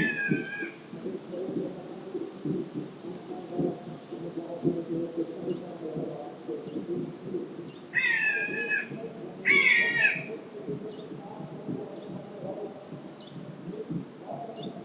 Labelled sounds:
Common Buzzard (Buteo buteo)
- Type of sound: begging call